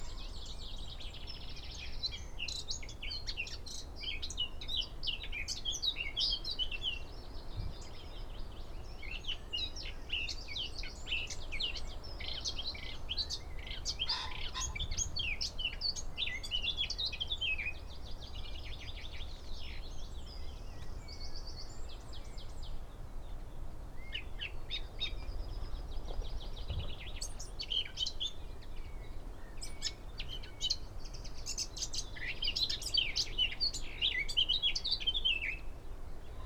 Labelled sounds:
Eurasian Blackcap (Sylvia atricapilla)
- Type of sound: song
- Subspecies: atricapilla
- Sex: male
- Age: adult
- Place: Ryedale District, (near West Lutton), North Yorkshire, England, United Kingdom
- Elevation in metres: 100
- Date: 2020-04-20 05:50
- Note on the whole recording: Blackcap song ... xlr SASS to Zoom H5 ... not filtered ... background noise ... SASS wedged in tree crook ... taken from extended recording